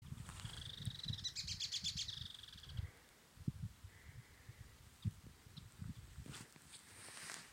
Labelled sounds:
Royal Cinclodes (Cinclodes aricomae)
- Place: Huancayo (near Hacienda Acopalca), Huancayo, Junín, Peru
- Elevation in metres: 4700
- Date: 2021-05-01 10:10